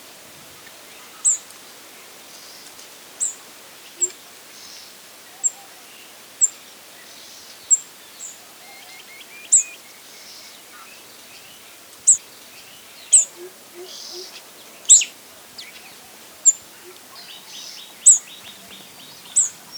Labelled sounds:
Olive-backed Pipit (Anthus hodgsoni)
- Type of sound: call
- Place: Bharatpur (near Shreenagar Rural), Bharatpur Division, Rajasthan, India
- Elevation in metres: 180
- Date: 1986-02-15 10:30